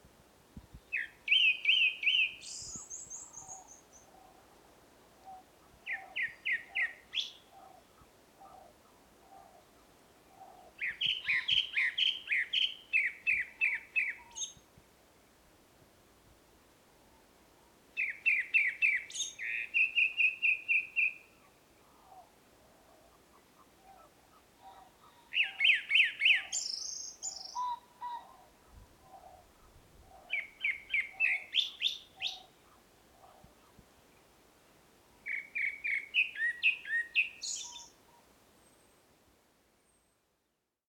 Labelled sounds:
Grey-backed Thrush (Turdus hortulorum)
- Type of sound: song